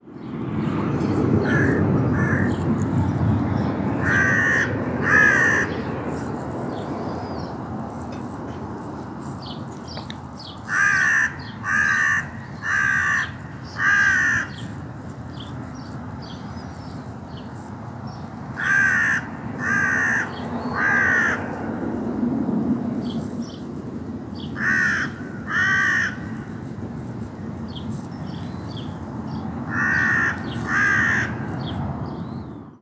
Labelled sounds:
Carrion Crow (Corvus corone)
- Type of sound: call
- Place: Marinhais, Salvaterra de Magos, Santarém, Portugal
- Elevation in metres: 40
- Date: 2023-01-31 12:03